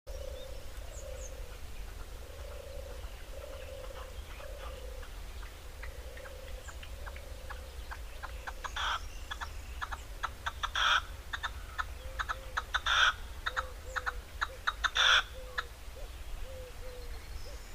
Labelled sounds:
Red-legged Partridge (Alectoris rufa)
- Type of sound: call, song
- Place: cerca del pantano de la minilla, sevilla, andalucía, Spain
- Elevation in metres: 170
- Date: 2017-06-08